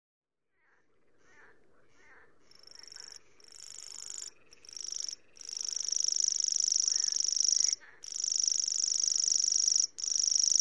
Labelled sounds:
Common Grasshopper Warbler (Locustella naevia)
- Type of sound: song
- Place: Borgfelder Wümmewiesen, Bremen, Germany
- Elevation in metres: 0
- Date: 2017-06-05 22:35
- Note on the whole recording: Same bird asXC377784 Bird singing in high weeds along a trench in moist meadow. Distance to bird probably below 2 m. Bird not seen since it was too dark already. Recording Equipment: Telinga Pro 7 Stereo Dat Mic, Sounddevices 702